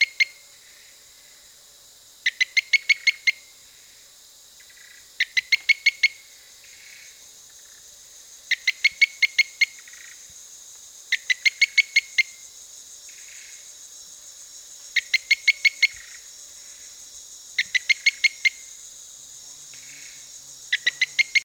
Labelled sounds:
White-eyed Tody-Tyrant (Hemitriccus zosterops)
- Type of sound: call?